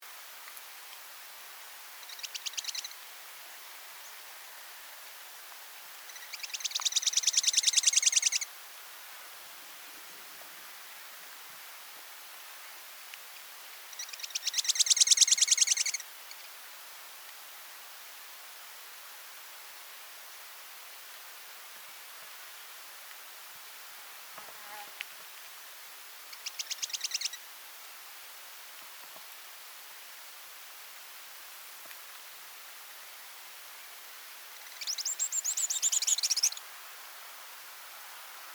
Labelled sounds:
Sharp-billed Canastero (Asthenes pyrrholeuca)
- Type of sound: song
- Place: Estancia la Ascensión, Lago Buenos Aires, Santa Cruz, Argentina
- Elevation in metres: 220
- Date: 2018-01-25 13:30
- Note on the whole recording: Calling from a large shrub about 10ft away